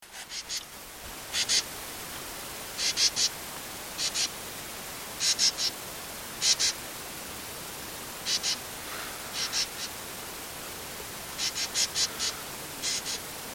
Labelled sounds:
Chat Flycatcher (Melaenornis infuscatus)
- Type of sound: alarm call
- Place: Aberdeen Plain, Western District, Eastern Cape, South Africa
- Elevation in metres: 750
- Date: 2017-12-26 16:00